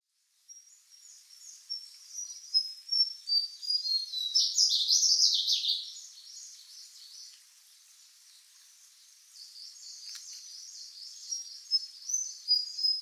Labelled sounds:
Slaty-bellied Tesia (Tesia olivea)
- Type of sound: song
- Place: Doi Inthanon National Park, Summit, Thailand
- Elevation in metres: 2500
- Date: 2022-04-11 08:00